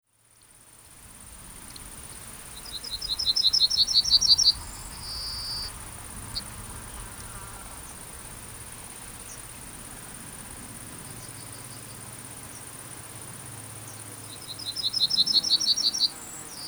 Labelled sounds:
Yellowhammer (Emberiza citrinella)
- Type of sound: call, song
- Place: Naturpark Stromberg-Heuchelberg, Baden-Württemberg, Germany
- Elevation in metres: 220
- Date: 2015-07-10
- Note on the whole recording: Dialect XlB. Few trees surrounded by farmland. Windy, early evening